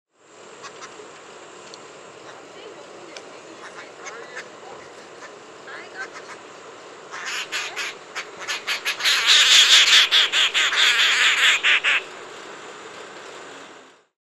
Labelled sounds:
Bare-cheeked Babbler (Turdoides gymnogenys)
- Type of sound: call
- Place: Halali camp, Etosha National Park, Namibia
- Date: 2016-11-14 8:00